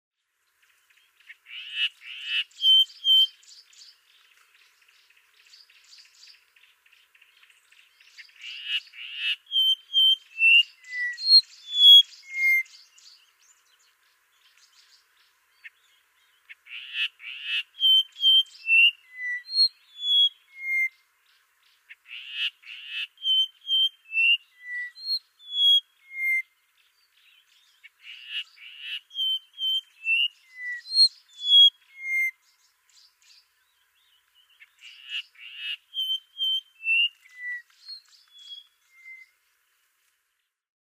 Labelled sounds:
Brown-throated Wattle-eye (Platysteira cyanea)